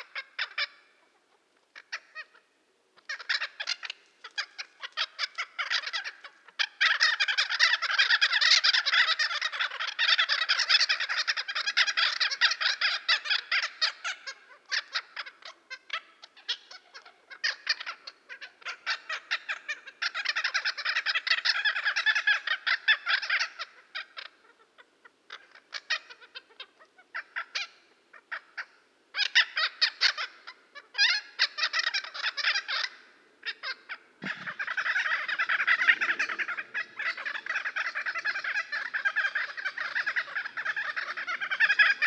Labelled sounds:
Thick-billed Parrot (Rhynchopsitta pachyrhyncha)
- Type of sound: call